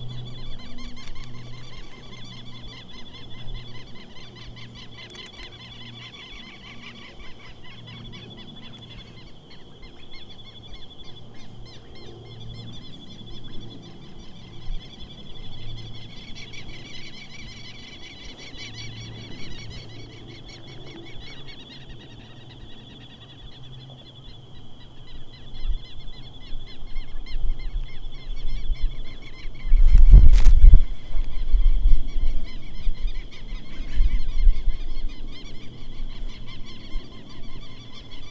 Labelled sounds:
Southern Lapwing (Vanellus chilensis)
- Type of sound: song